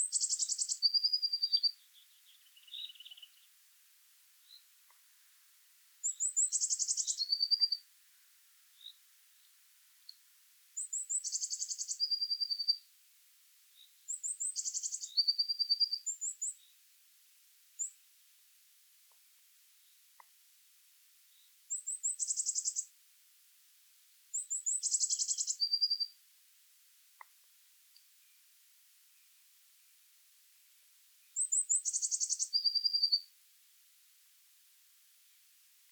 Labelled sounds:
Eurasian Blue Tit (Cyanistes caeruleus)
- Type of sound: song